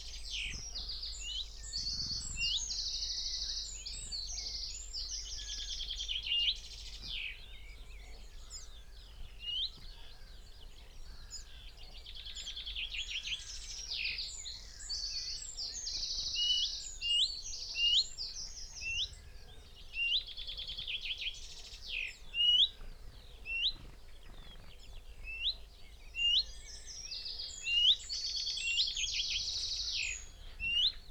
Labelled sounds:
Willow Warbler (Phylloscopus trochilus)